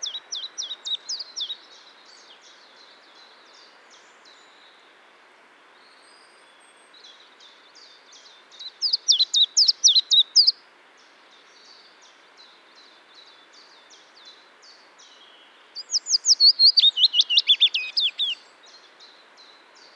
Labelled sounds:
Willow Warbler (Phylloscopus trochilus)